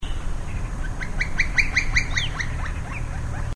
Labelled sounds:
Campo Flicker (Colaptes campestris)
- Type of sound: call
- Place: Vila Velha State Park, Paraná state, Brazil
- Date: 1998-12-13 16:05